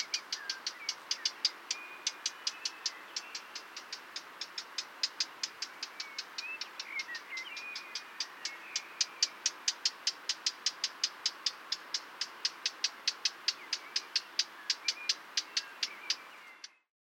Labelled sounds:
Eurasian Blackcap (Sylvia atricapilla)
- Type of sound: call